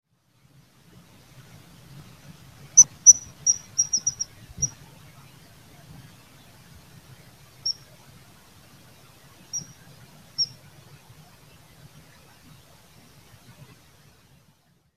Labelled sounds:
Common Kingfisher (Alcedo atthis)
- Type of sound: call
- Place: Kalavashtitsa, Strelcha, Pazardzhik Province, Bulgaria
- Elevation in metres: 500
- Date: 2015-10-26 17:17
- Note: A Common Kingfisher hunting and calling on a dam-lake at sundown